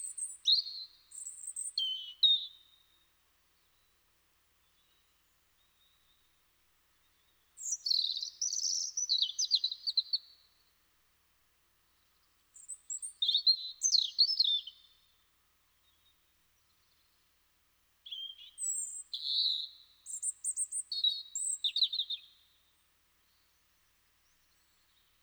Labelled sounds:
European Robin (Erithacus rubecula)